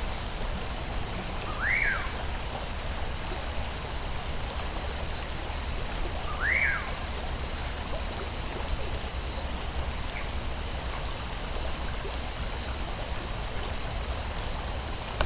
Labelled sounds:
Pauraque (Nyctidromus albicollis)
- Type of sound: song